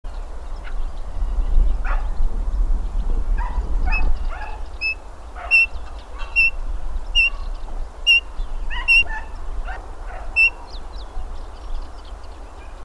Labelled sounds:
Black-winged Kite (Elanus caeruleus)
- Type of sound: call, flight call
- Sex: female, male
- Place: espartinas, sevilla, andalucía, Spain
- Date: 2017-01-07